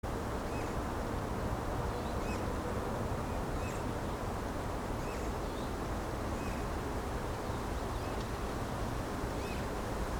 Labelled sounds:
Eurasian Bullfinch (Pyrrhula pyrrhula)
- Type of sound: begging call
- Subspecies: pyrrhula
- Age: juvenile
- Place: Botanicheskiy sad (near Cheboksary), Gorod Cheboksary, Chuvashia Republic, Russian Federation
- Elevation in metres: 180
- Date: 2019-06-26 07:00